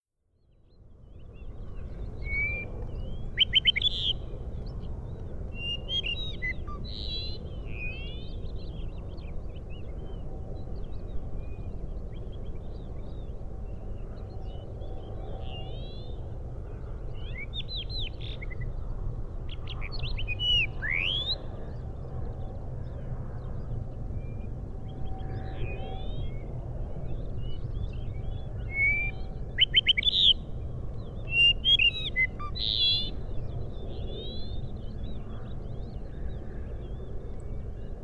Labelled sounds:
Dupont's Lark (Chersophilus duponti)
- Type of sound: song
- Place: Segrià (near Alfés), Lleida, Catalunya, Spain
- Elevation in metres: 200
- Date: 2020-03-14 6:24
- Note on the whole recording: A much more varied song, compared to that heard in February. (XC536784). Included is mimicry of Crested Lark, as well as wing-clapping